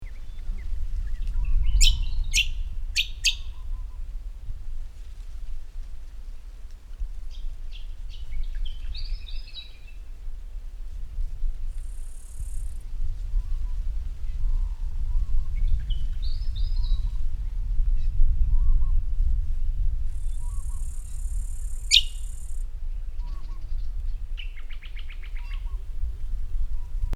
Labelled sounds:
Brown Honeyeater (Lichmera indistincta)
- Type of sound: call
- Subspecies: ocularis
- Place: Bowling Green National Park, QLD, Australia
- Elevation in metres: 3
- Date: 2010-10-28 9:00